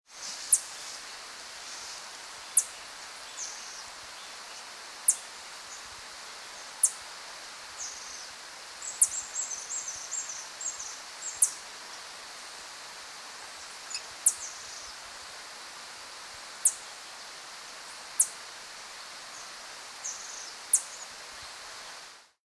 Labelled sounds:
Buff-tailed Coronet (Boissonneaua flavescens)
- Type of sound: call
- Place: R.N. Rio Blanco, Caldas, Colombia
- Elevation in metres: 2600
- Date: 2009-12-29 10:00